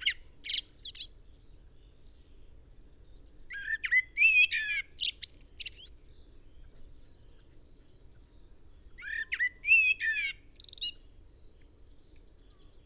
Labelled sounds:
Common Blackbird (Turdus merula)
- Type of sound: song